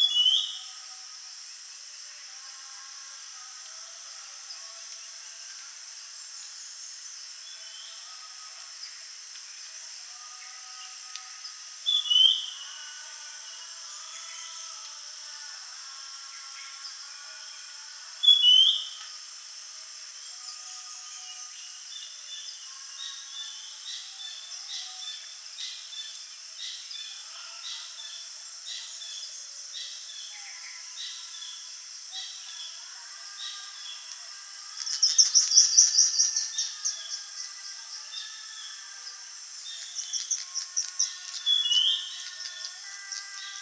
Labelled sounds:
Javan Black-capped Babbler (Pellorneum capistratum)
- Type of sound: song